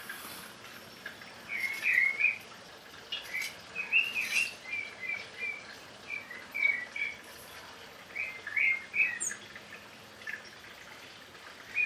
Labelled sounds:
Pale-breasted Thrush (Turdus leucomelas)
- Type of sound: song